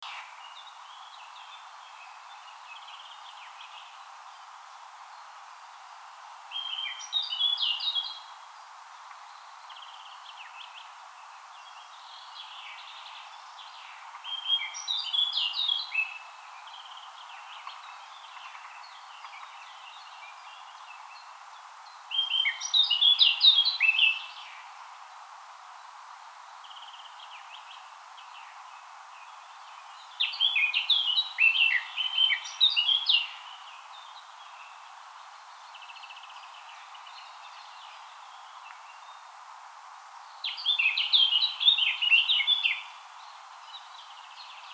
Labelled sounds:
Eurasian Blackcap (Sylvia atricapilla)
- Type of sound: song
- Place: Augsburg, Augsburger Stadtwald, Haunstetter Geräumt -dohei, Germany
- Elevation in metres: 500
- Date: 2016-06-25 12:30
- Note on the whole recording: "3 cuts" -- in mixed forest -- sound was trapped